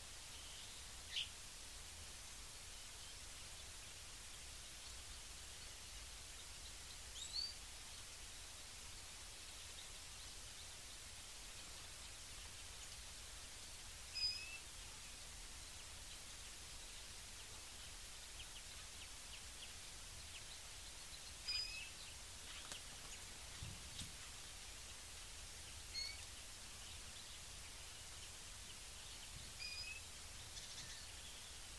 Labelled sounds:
Common Linnet (Linaria cannabina)